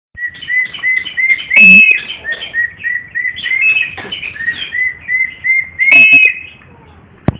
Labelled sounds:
Changeable Hawk-Eagle (Nisaetus cirrhatus)
- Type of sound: call
- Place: Natural Resource Conservation Agency, Surabaya, East Java, Indonesia
- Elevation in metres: 60
- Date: 2013-03-21 13:34
- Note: Nisaetus cirrhatus Sound was recorded in the cage of Natural Resource Conservation Agency, where the eagle was rehabilitated before the release. In thecage there was a juvenile Javan Hawk-eagle, in the same stage